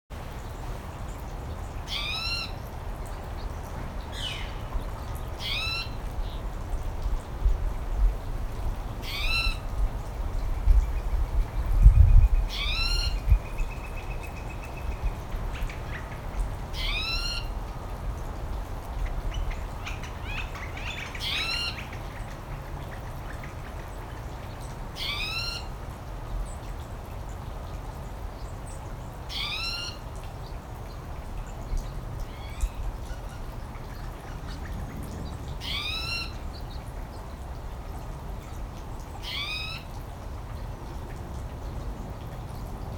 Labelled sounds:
Spotted Towhee (Pipilo maculatus)
- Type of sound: call
- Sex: male
- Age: adult
- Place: Wedgwood, Seattle, King County, Washington, United States
- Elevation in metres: 100
- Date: 2020-03-26 08:39
- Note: Recorded with Voice Record Pro on iPhone7, normalized to -3dB and converted to mp3. Beginning and end trimmed to remove noises by the recordist but otherwise no modifications. Male (black hood) was calling from the honeysuckle-covered trellis along our driveway (residential urban neighborhood)